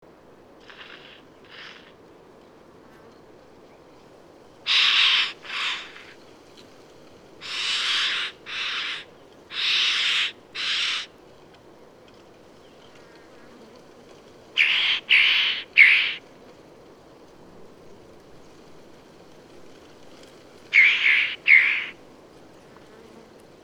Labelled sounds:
Great Bowerbird (Chlamydera nuchalis)
- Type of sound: song
- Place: Alva, Queensland, Australia
- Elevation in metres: 10
- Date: 2011-10-30 08:00